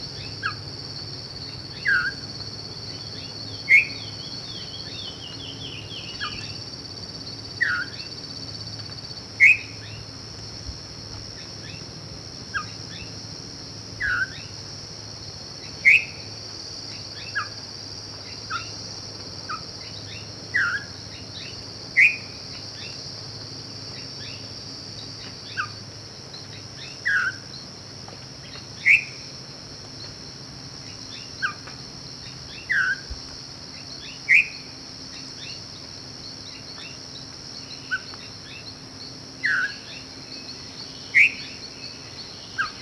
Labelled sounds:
Black-striped Sparrow (Arremonops conirostris)
- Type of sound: song